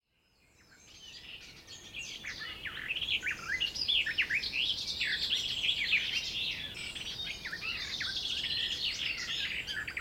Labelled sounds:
Garden Warbler (Sylvia borin)
- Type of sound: song
- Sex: male
- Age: adult
- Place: Portlick, Co. Westmeath, Ireland
- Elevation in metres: 40
- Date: 2022-05-21 20:00
- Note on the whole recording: I watched this Garden Warbler as it sang fairly continuously over the course of an hour. It was in damp, mixed woods of alder, birch, elder, sycamore and oak. Blackcaps frequented the same habitat. At times, in the same part of the mixed woodland, the broadcast songs came from Blackcaps, not this Garden Warbler. Some of the distinguishing characteristics that separate the vocals of the two species are evident on the recording. Such as? Well, Garden Warbler song is always faster than Blackcap. Being in a position to make a real world comparison between the speed of delivery between the two is difficult, of course. But once heard, the fast pace of Garden Warbler creates a kind of 'garbled' quality that is not shared by Blackcap, whose fast notes still seem well enunciated. Long continuous bursts are much more normal in Garden Warbler. Although Blackcap may also sing continuously, mainly at the start of the breeding season, Garden Warbler is the true 'endless rambler'. Even when there are breaks in Garden Warbler song, they are very brief, only about a second; Blackcap has longer pauses between song-bursts. Often Garden Warbler 'loses itself' in long, low passages that are also less loud than other passages that contain slightly more melodic (and Blackcap-like) song. On the clip there are 'long, low' passages at 1:10 for the next 30 seconds but you can hear the occasional slightly louder, more melodic interludes at 1:07 (for two seconds) and 1:16 (again, lasting about two seconds). The same pattern - long rambling but occasional rises in volume and 'better quality' notes - continues over the second minute of the clip with rises at 1:53, 2:02 and 2:30. Interestingly, the Garden Warbler seems to spot a Blackcap nearby at around 0:46 because it utters its 'chet ... chet' alarm call and - a nice comparison - the Blackcap sings once at 0:49. More Garden Warbler alarms follow the Blackcap's departure from 0:53 for the next ten seconds, for example at 0:55